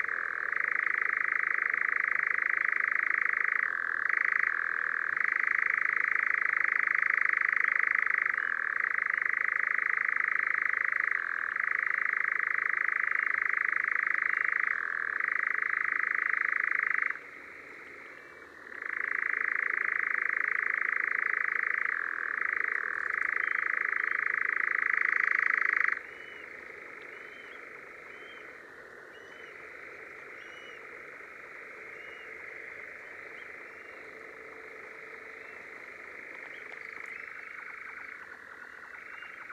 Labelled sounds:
European Nightjar (Caprimulgus europaeus)
- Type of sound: song